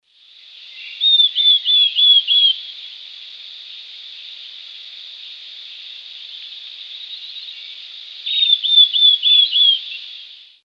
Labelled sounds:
Chestnut-crowned Becard (Pachyramphus castaneus)
- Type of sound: song
- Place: PN Iguazu, Misiones, Argentina
- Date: 1992-12-19